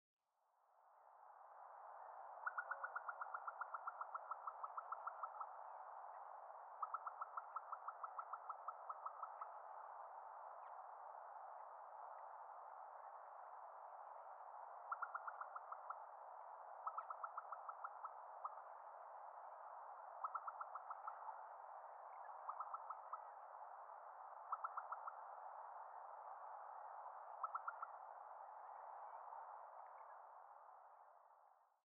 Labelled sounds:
Moustached Turca (Pteroptochos megapodius)
- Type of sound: call, song
- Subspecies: megapodius
- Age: adult
- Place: Cerro Manquehue, Chile
- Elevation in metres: 1500
- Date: 2020-09-15 11:30